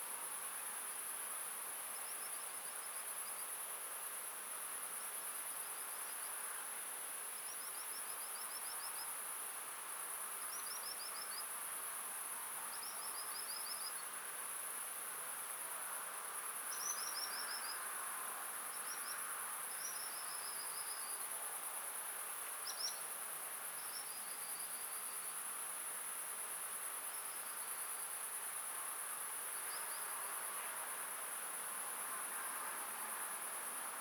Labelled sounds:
Common Sandpiper (Actitis hypoleucos)
- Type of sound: nocturnal flight call
- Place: Bodegraven, Bodegraven-Reeuwijk, Zuid-Holland, Netherlands
- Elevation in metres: 0
- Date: 2019-08-26 00:45